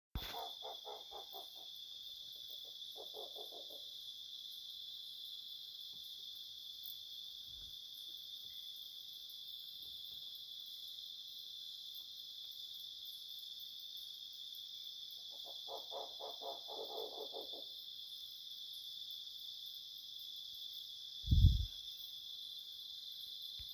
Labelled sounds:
Rusty-barred Owl (Strix hylophila)
- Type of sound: duet
- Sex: female, male
- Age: adult
- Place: Ruta 101, Parque Nacional Iguazú, Misiones, Argentina
- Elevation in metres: 220
- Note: Pareja vocalizando en Selva Marginal de un arroyo a una altura de 12 metros en un ambiente de Ingá, y Tacuara brava